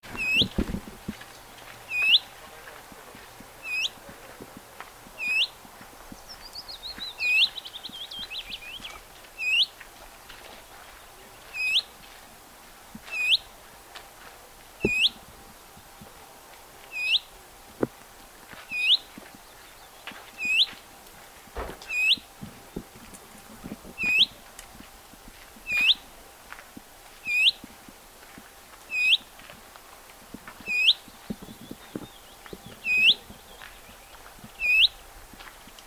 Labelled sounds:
Willow Warbler (Phylloscopus trochilus)
- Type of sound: call
- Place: Enontekiö, Tunturi Lapland, Lapland, Finland
- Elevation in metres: 500
- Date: 2018-07-12 09:00
- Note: Recorded with my ZOOM H5 Handy Recorder Jumping around in the forest with the bill full of food, just like the Grey-hooded Warbler: XC410545